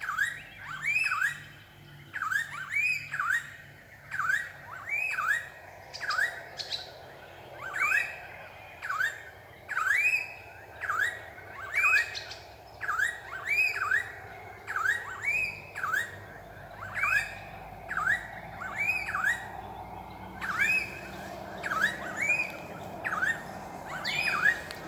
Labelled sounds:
Blue-faced Honeyeater (Entomyzon cyanotis)
- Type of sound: dawn song